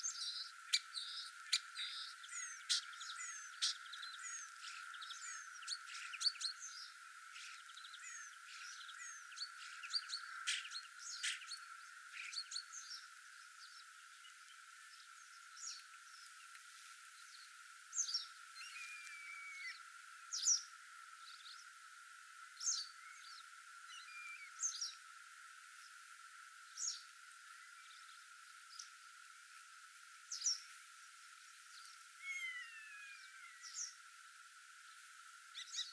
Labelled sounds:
Common Starling (Sturnus vulgaris)